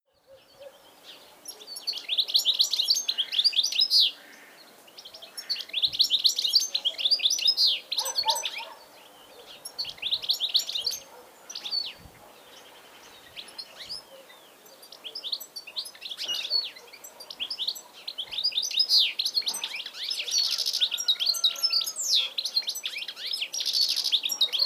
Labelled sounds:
European Goldfinch (Carduelis carduelis)
- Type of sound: song
- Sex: male
- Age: adult
- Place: Tierra de Barros (near Hornachos), Badajoz, Extremadura, Spain
- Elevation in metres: 550
- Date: 2020-03-17 18:00